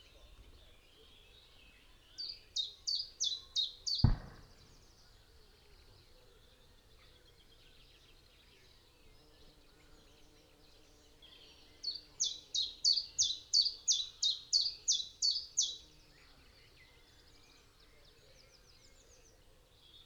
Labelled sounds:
Common Chiffchaff (Phylloscopus collybita)
- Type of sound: song